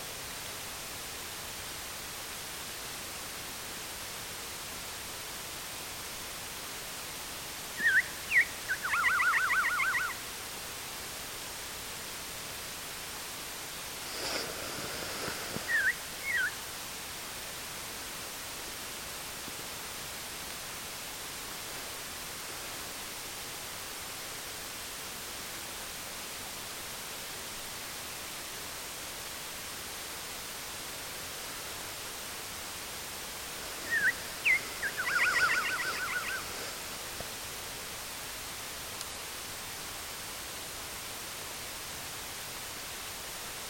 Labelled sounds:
Siberian Jay (Perisoreus infaustus)
- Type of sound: song